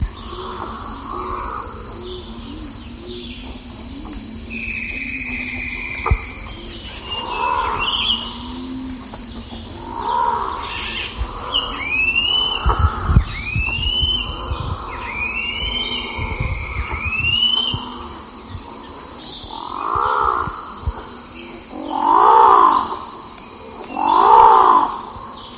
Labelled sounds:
Broad-billed Flycatcher (Myiagra ruficollis)
- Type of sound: song
- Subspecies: ruficollis
- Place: Wulur, Damar Island, Southwest Maluku, Indonesia
- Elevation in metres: 240
- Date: 2001-09-02 09:00